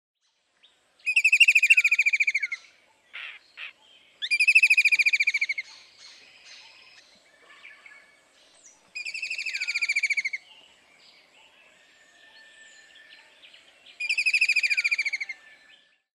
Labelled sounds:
White-throated Kingfisher (Halcyon smyrnensis)
- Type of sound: call
- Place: Yala National Park, Sri Lanka
- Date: 2016-03-26 8:00